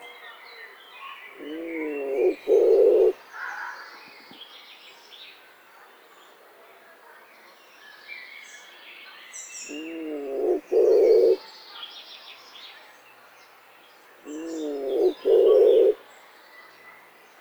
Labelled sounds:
Common Wood Pigeon (Columba palumbus)
- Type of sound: call